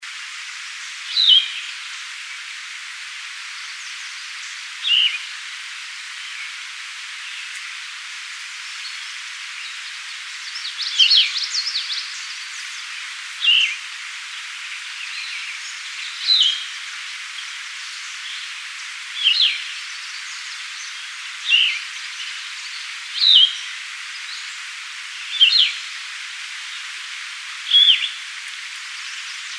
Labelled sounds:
Yellow-throated Vireo (Vireo flavifrons)
- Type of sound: song
- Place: Rt 615 N of Old Mine Rd, Sussex Co., NJ, United States
- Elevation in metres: 100
- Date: 2012-05-13 13:20
- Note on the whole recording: Natural song from a bird about 10m up in Flatbrook River riparian vegetation